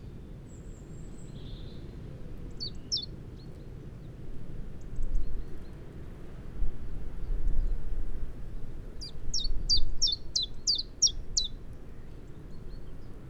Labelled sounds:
Common Chiffchaff (Phylloscopus collybita)
- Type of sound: song
- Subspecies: collybita
- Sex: male
- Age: adult
- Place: Ryedale District (near West Lutton), North Yorkshire, England, United Kingdom
- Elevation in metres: 80
- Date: 2023-04-12 07:35